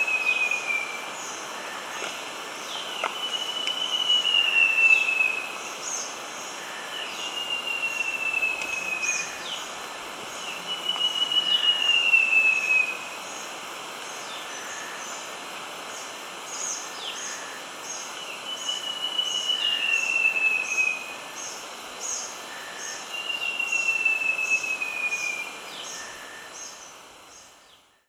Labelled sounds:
Moustached Babbler (Malacopteron magnirostre)
- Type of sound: song